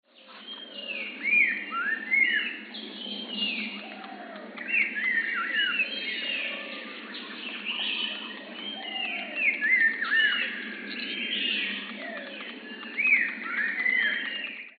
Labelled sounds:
Abbott's Babbler (Malacocincla abbotti)
- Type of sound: song
- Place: Chunarughat Upazila, Habiganj, Sylhet Division, Bangladesh
- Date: 2016-05-30 11:00